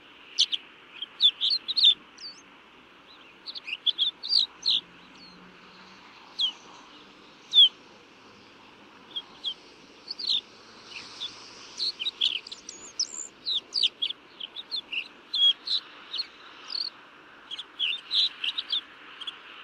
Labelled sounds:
Snow Bunting (Plectrophenax nivalis)
- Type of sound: call
- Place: Selnesbukta, Tromsø, Norway
- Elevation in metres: 5
- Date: 2012-04-14 06:20
- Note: Telinga stereo H4n